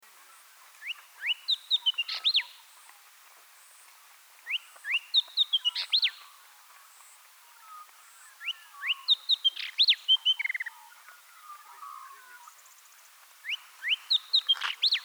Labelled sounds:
Rufous Fieldwren (Calamanthus campestris)
- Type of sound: song
- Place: Little Desert, Hindmarsh Shire, Victoria, Australia
- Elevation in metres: 160
- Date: 2015-10-19 07:10